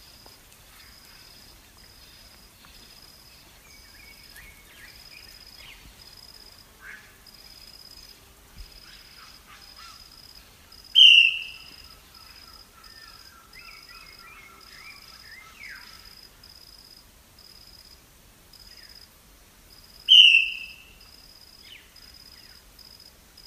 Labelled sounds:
Brown Tinamou (Crypturellus obsoletus)
- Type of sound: call